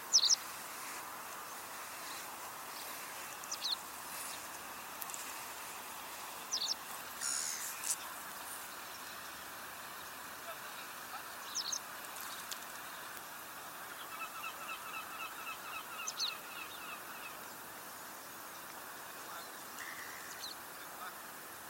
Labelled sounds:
White Wagtail (Motacilla alba)
- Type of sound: call